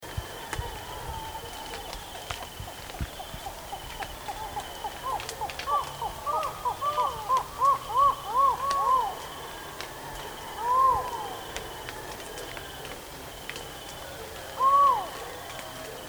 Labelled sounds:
Collared Forest Falcon (Micrastur semitorquatus)
- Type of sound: call
- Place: Cabo Corrientes, Jalisco, Mexico
- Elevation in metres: 600
- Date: 2019-12-22 05:00